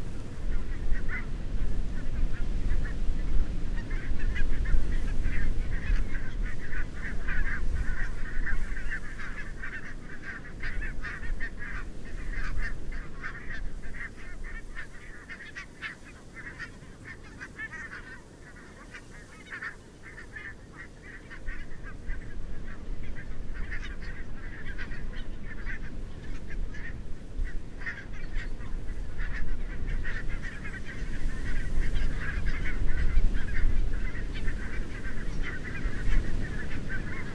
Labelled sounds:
Barnacle Goose (Branta leucopsis)